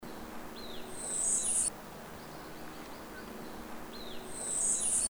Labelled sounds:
Slaty Finch (Haplospiza rustica)
- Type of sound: song
- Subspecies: uniformis
- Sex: male
- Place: Sendero Los Quetzales, Chiriqui Province, Panama
- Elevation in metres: 2400
- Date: 2015-03-25 08:00
- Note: Calling from about 8m up in seeding Chusquea sp. bamboo. This is shorter version of the song (see previous recording). Several other individuals in area